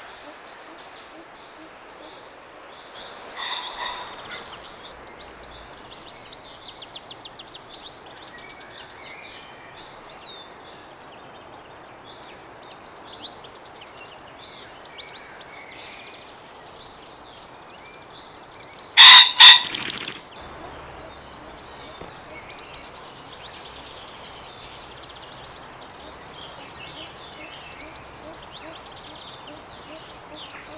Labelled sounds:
Common Pheasant (Phasianus colchicus)